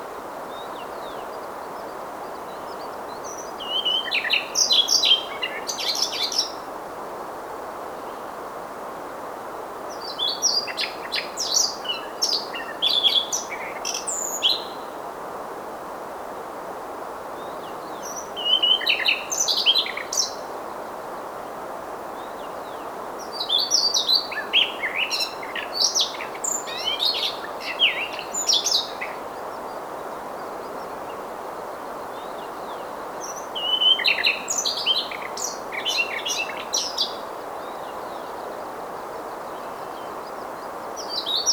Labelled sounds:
Siberian Rubythroat (Calliope calliope)
- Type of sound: song